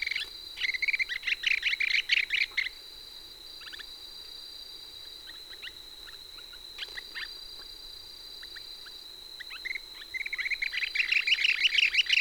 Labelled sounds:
Yellow Tyrannulet (Capsiempis flaveola)